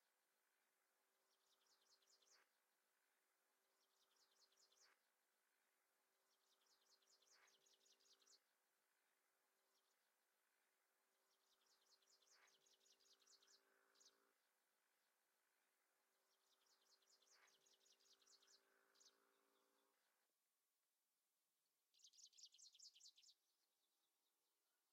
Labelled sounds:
Dead Sea Sparrow (Passer moabiticus)
- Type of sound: song